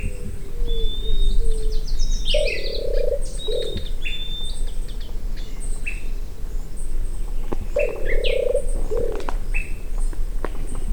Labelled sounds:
White-crowned Pigeon (Patagioenas leucocephala)
- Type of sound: song
- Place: Cozumel Island, Mexico
- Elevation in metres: 10
- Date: 2008-07-13 08:00